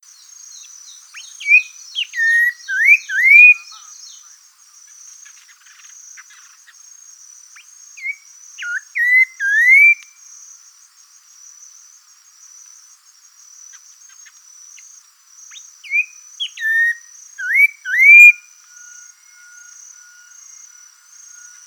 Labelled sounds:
Tanzanian Illadopsis (Illadopsis distans)
- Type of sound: call, song
- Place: Pugu Hills Nature Forest, Tanzania
- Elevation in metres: 216
- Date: 2021-04-26 18:02